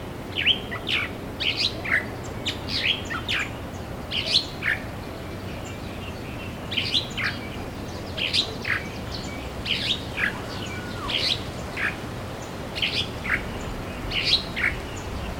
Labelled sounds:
San Cristobal Mockingbird (Mimus melanotis)
- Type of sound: song